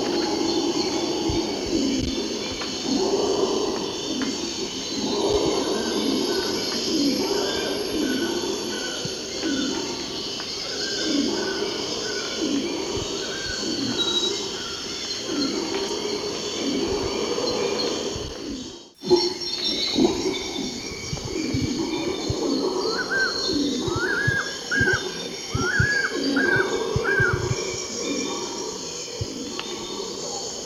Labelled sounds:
Collared Puffbird (Bucco capensis)
- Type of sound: song